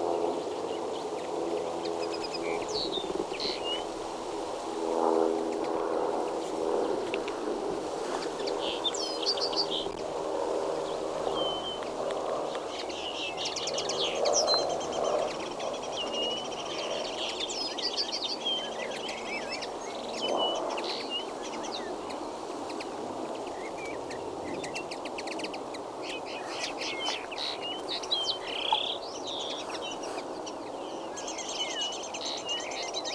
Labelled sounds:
Common Linnet (Linaria cannabina)
- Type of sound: song